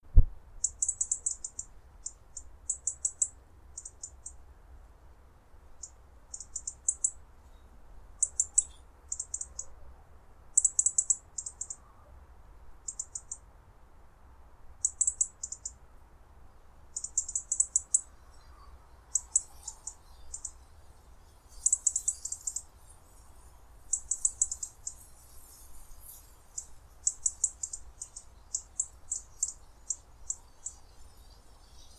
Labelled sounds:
European Robin (Erithacus rubecula)
- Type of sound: alarm call
- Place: Geel, Antwerpen, Vlaanderen, Belgium
- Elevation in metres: 20
- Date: 2016-12-26 12:20
- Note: 2 birds alarming